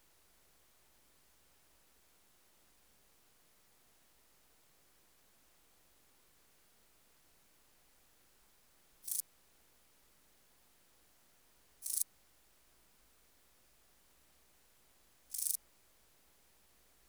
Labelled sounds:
Common Straw Grasshopper (Euchorthippus declivus)
- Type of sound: calling song